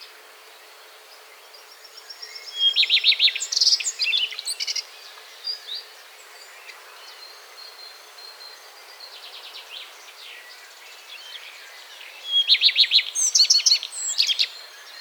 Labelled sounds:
Common Redstart (Phoenicurus phoenicurus)
- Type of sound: song